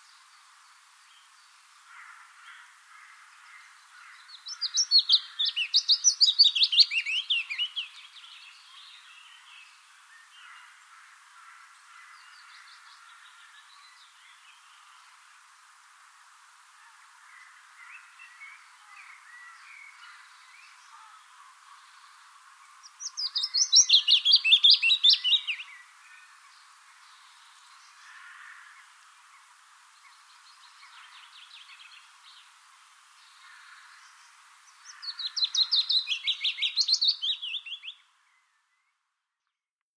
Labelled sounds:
Willow Warbler (Phylloscopus trochilus)
- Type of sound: song